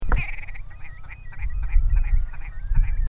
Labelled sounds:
Willow Ptarmigan (Lagopus lagopus)
- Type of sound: flight call
- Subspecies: scotica
- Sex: male
- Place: Setter, Shetland Islands, Scotland, United Kingdom
- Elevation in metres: 60
- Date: 2022-04-29 08:00
- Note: Flight calls from male on hillside